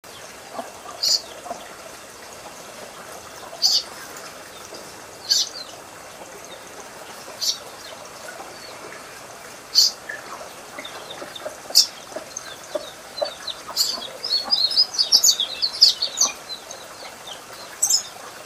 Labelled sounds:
Yellow-bellied Seedeater (Sporophila nigricollis)
- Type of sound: call, song
- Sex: male
- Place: Santa Rita do Novo Destino, Goiás, Chácara Jayrson, Brazil
- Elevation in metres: 500
- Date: 2018-09-23 9:30